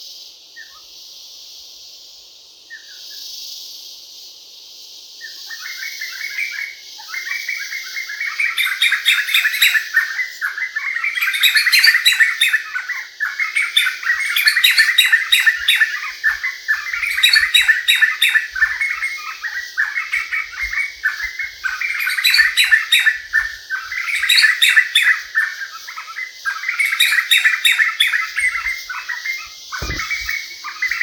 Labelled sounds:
White-fronted Nunbird (Monasa morphoeus)
- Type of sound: duet
- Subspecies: grandior
- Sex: female, male
- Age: adult
- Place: San Carlos, Provincia de Alajuela, Costa Rica
- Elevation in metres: 550
- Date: 2021-09-12 10:30